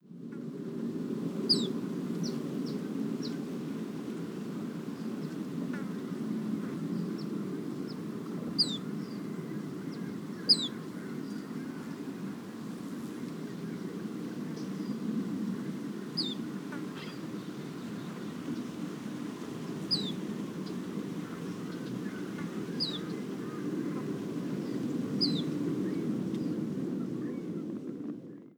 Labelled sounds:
Black Phoebe (Sayornis nigricans)
- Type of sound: call
- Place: California (near Calipatria), Imperial County, California, United States
- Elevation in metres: -50
- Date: 2017-02-15 11:55